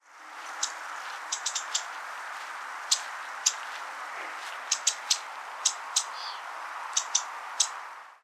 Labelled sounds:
Cetti's Warbler (Cettia cetti)
- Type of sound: call
- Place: Arrondissement d'Angers (near Angers), Maine-et-Loire, Pays de la Loire, France
- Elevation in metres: 20
- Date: 2021-12-17 12:00